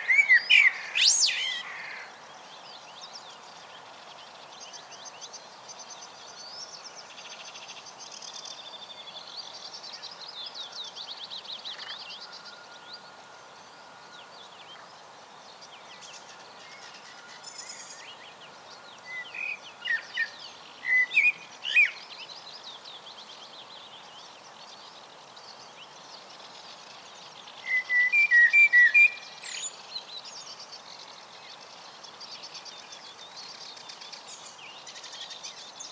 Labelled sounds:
Common Blackbird (Turdus merula)
- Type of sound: song